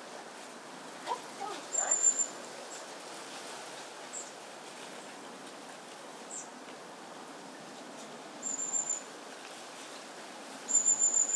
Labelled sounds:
Long-tailed Tit (Aegithalos caudatus)
- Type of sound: call